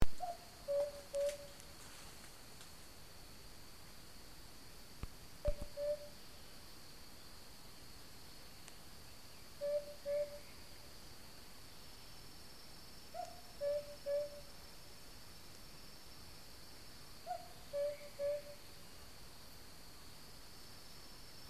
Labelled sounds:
Sunda Cuckoo (Cuculus lepidus)
- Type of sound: call
- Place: Sesok, West Manggarai, East Nusa Tenggara, Indonesia
- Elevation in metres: 1100
- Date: 2013-05-08 10:30